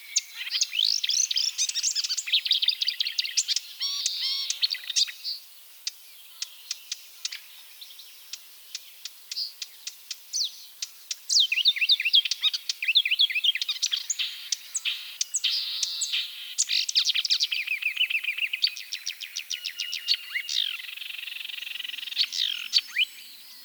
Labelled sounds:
Marsh Warbler (Acrocephalus palustris)
- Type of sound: song